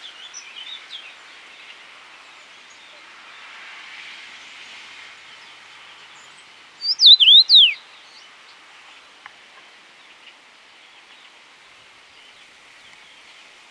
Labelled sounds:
Common Rosefinch (Carpodacus erythrinus)
- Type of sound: song